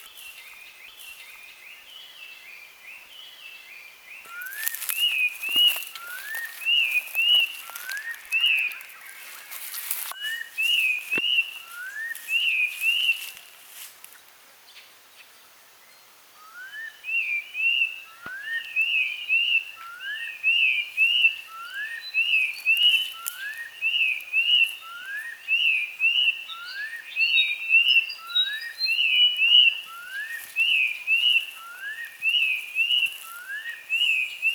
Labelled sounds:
Oriole Warbler (Hypergerus atriceps)
- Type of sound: song
- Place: West Gonja, Northern Region, Ghana
- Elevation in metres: 240
- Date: 2018-05-02 08:00
- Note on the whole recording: Single individual calling from tree about 8 meters above ground. Recorded in wooded area below the escarpment, about 2 kms. from the large pond below the Mole NP motel at top of escarpment